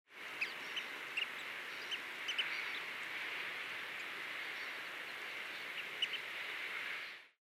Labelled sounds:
Chestnut-banded Plover (Charadrius pallidus)
- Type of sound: call
- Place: South of Lambert's Bay, Western Cape, South Africa
- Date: 2017-09-23 16:00